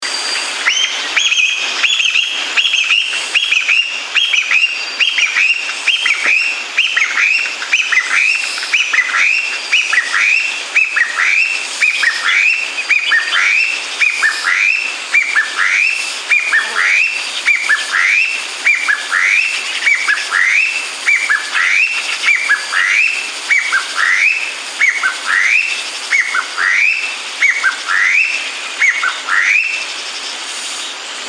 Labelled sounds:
Chinese Bamboo Partridge (Bambusicola thoracicus)
- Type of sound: song
- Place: Shangrao Shi, Jiangxi Sheng, China
- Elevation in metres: 140
- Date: 2019-05-16 09:30